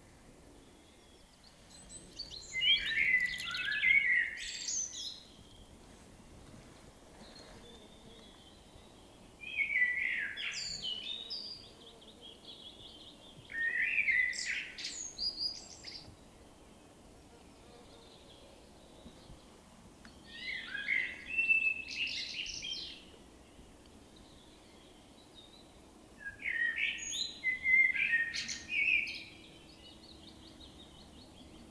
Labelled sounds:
Common Blackbird (Turdus merula)
- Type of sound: song